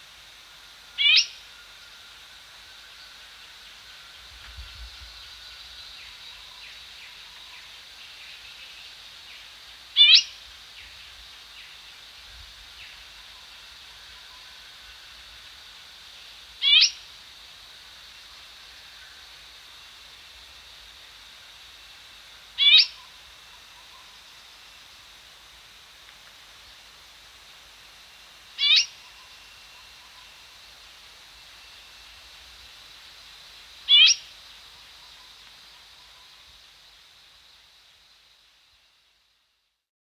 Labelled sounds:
Finsch's Bulbul (Iole finschii)
- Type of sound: call